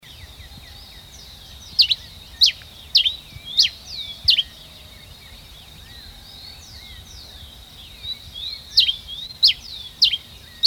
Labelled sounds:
Red Pileated Finch (Coryphospingus cucullatus)
- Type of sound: song
- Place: Salta: Vaqueros, 12 km N Salta, Argentina
- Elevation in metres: 1285
- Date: 2015-01-13 06:15
- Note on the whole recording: Shrubby roadside near dry stony river bed